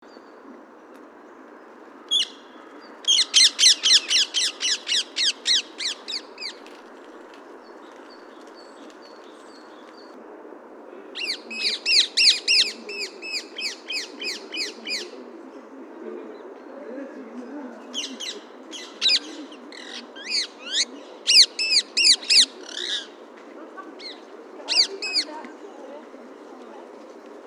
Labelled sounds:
Rose-ringed Parakeet (Psittacula krameri)
- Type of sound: call
- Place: Paris, Paris, Île-de-France, France
- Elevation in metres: 50
- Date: 2011-01-30 08:30